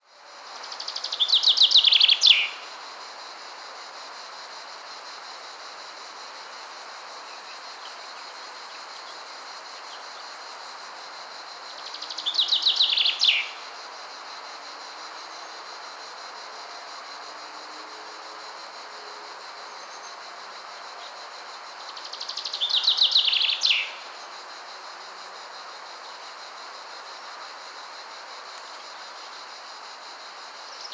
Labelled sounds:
Common Chaffinch (Fringilla coelebs)
- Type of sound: song
- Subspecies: coelebs
- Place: Valbonne, Alpes-Maritimes, Provence-Alpes-Côte d'Azur, France
- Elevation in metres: 140
- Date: 2016-07-08 14:00
- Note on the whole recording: Other wildlife in the background: Cicada orni, Tettigettula pygmea, Chorthippus vagans, Ephippiger terrestris. High-pass filtered (1000Hz, 12dB)